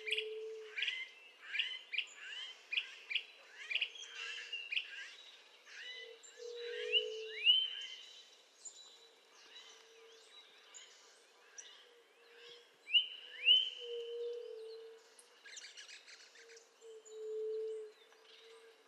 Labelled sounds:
Cinnamon-bellied Saltator (Saltator grandis)
- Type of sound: song